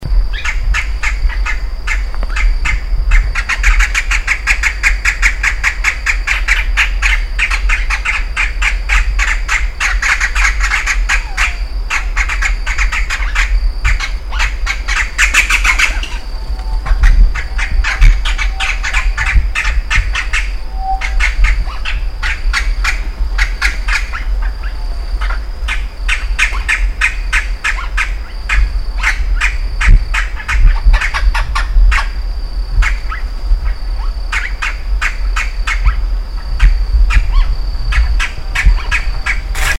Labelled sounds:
Russet-backed Oropendola (Psarocolius angustifrons)
- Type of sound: song
- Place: Municipio El Calvario (Meta), Colombia
- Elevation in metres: 2100
- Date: 2012-03-03 10:33